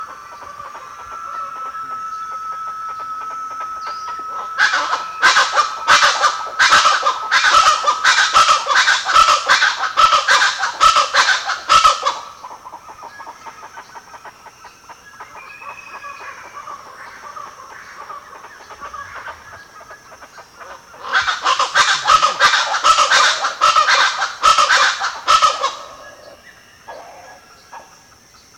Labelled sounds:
Little Chachalaca (Ortalis motmot)
- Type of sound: dawn chorus
- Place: Lower Rio Caura area, Bolivar, Venezuela
- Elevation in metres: 50
- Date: 1992-04-16
- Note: ID certainty 100%. (Archiv. tape 2 side A track 28 seq. B)